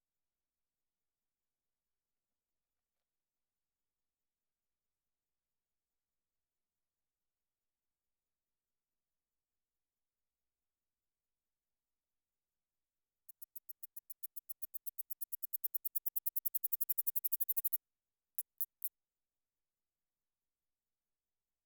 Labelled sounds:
Martinez's Saddle Bush-cricket (Platystolus martinezii)
- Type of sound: calling song